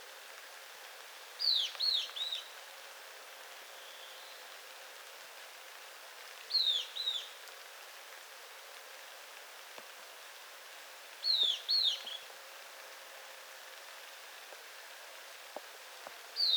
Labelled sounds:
Grey-breasted Flycatcher (Lathrotriccus griseipectus)
- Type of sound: call
- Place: Jorupe NR, Loja, Ecuador
- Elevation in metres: 650
- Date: 2022-02-26 11:00